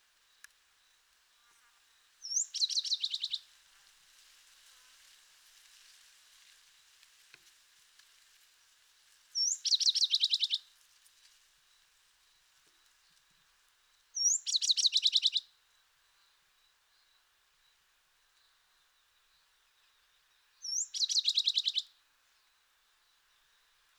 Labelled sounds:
Oaxaca Sparrow (Aimophila notosticta)
- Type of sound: song